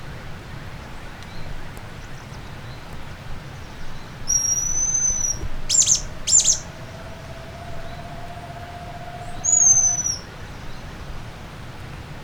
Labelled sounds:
Maroon-belted Chat-Tyrant (Ochthoeca thoracica)
- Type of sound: song
- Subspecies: thoracica
- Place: Chakone, La Paz, BO, Bolivia
- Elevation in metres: 3000
- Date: 2006-10-05 07:10
- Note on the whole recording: track T1191. Habitat: Chusquea, edge of Rio Keara. Weather: Cold, variable, overcast. Perch height: 2m. Distance to observer: 6m. Id-ed by: Voice+sight. Sex of main vocalizer: M?. Number vocalizing: 1